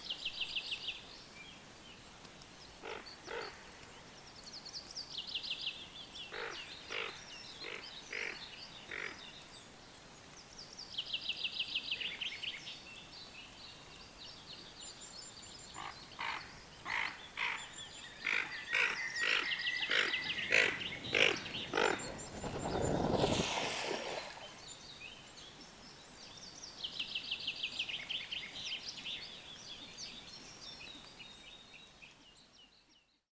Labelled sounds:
Greater Scaup (Aythya marila)
- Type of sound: flight call